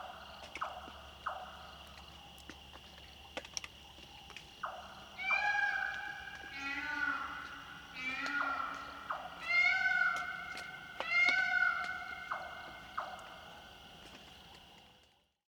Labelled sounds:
Indian Peafowl (Pavo cristatus)
- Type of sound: song